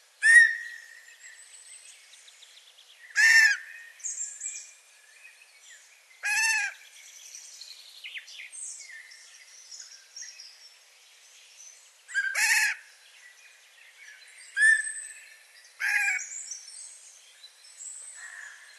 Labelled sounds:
Greater Spotted Eagle (Clanga clanga)
- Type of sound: call